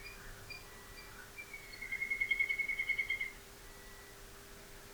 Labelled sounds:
Little Grebe (Tachybaptus ruficollis)
- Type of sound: nocturnal flight call
- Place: Minnertsga, Waadhoeke, Friesland, Netherlands
- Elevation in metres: 0
- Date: 2021-06-07 23:30